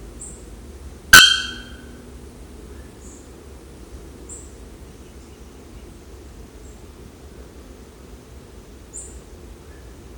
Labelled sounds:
Bare-throated Bellbird (Procnias nudicollis)
- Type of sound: song